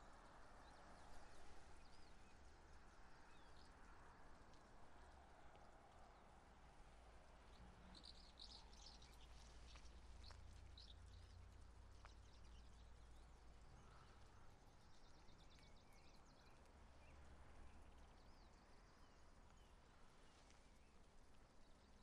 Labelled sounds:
Asian House Martin (Delichon dasypus)
- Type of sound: call